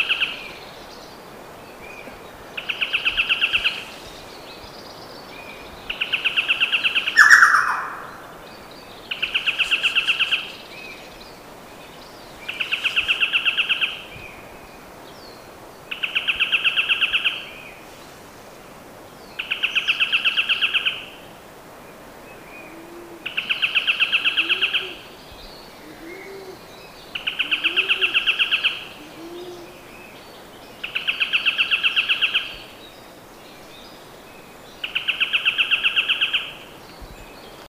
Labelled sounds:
Ochre-flanked Tapaculo (Eugralla paradoxa)
- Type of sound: song